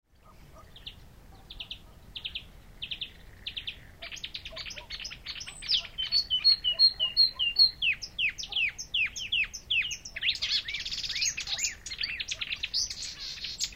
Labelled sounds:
Marsh Warbler (Acrocephalus palustris)
- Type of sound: song
- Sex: male
- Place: Działdowo, działdowski, warmińsko-mazurskie, Poland
- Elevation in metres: 140
- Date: 2018-06-08 01:00
- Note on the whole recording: Songs of two males